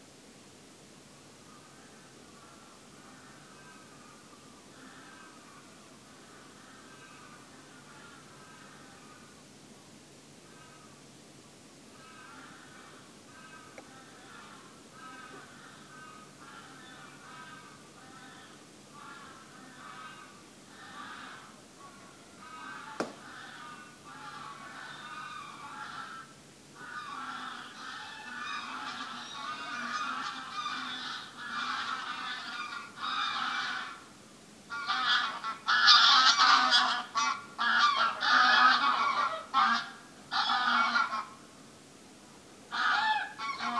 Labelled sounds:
Greylag Goose (Anser anser)
- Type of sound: call, flight call, nocturnal flight call
- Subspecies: anser
- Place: Knott End-on-Sea, Fylde, Lancashire, England, United Kingdom
- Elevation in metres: 0
- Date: 2016-06-05 03:10